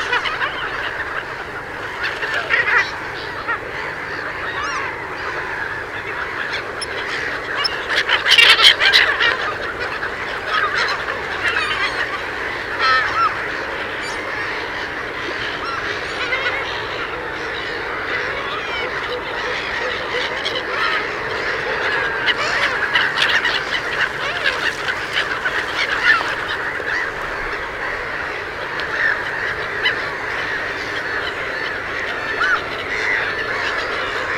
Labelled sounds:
Lesser Black-backed Gull (Larus fuscus)
- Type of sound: flight call